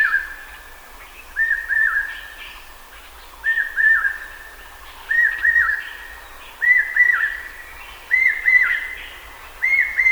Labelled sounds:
Large Hawk-Cuckoo (Hierococcyx sparverioides)
- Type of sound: song